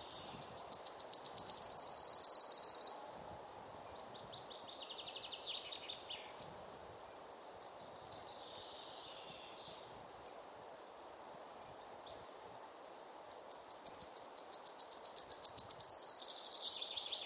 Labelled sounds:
Wood Warbler (Phylloscopus sibilatrix)